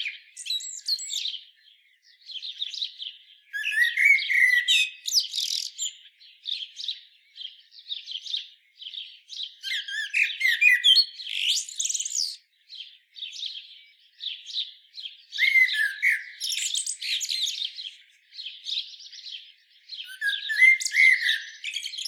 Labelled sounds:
Common Blackbird (Turdus merula)
- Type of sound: song